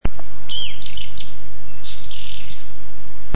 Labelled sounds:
Golden-headed Manakin (Ceratopipra erythrocephala)
- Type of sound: song
- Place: Junglaven, Venezuela